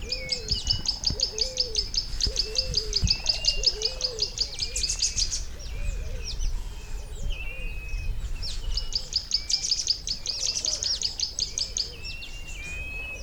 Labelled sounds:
Tawny-flanked Prinia (Prinia subflava)
- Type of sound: call
- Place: KIA Lodge, Kilimanjaro, Tanzania
- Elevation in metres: 900
- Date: 2017-02-05 07:15